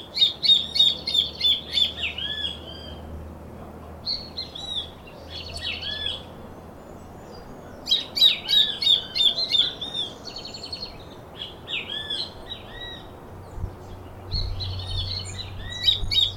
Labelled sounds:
Orange-eyed Thornbird (Phacellodomus erythrophthalmus)
- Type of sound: song